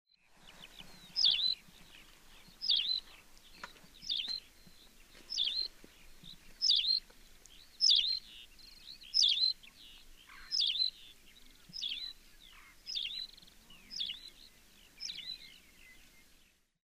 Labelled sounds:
Tawny Pipit (Anthus campestris)
- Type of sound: song
- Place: Kegen plains, Kazakhstan
- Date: 2023-05-20 09:00